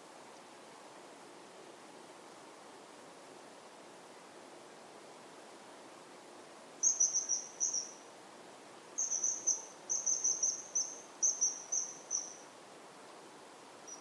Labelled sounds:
Common Kingfisher (Alcedo atthis)
- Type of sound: flight call